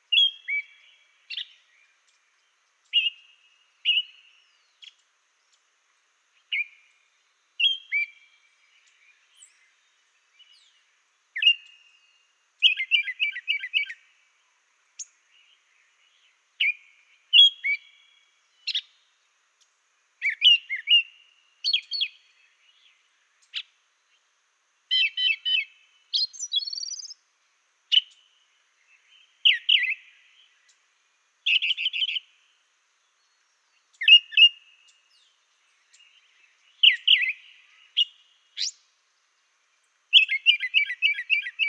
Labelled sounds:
Black Thrush (Turdus infuscatus)
- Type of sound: song